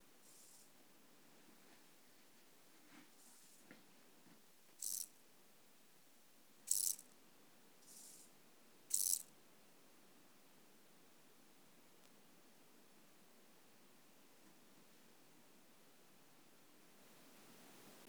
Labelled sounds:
Field Grasshopper (Chorthippus brunneus)
- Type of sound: calling song
- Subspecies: brunneus
- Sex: male
- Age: adult
- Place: Ticino, Piano di Magadino, Switzerland
- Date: 1992-07-23
- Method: studio recording